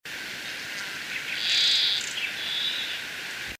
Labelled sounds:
Peruvian Plantcutter (Phytotoma raimondii)
- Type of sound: song
- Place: Santuario Histórico Bosque de Pómac, Lambayeque, Peru
- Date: 2012-08-21